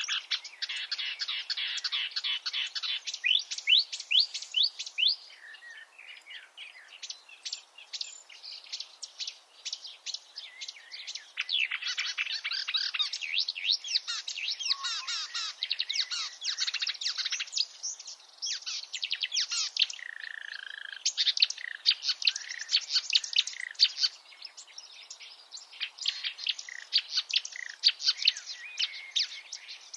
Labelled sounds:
Marsh Warbler (Acrocephalus palustris)
- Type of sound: song